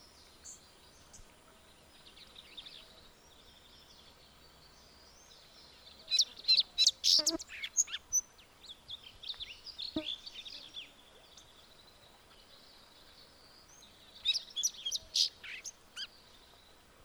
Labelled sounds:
Song Sparrow (Melospiza melodia)
- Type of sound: subsong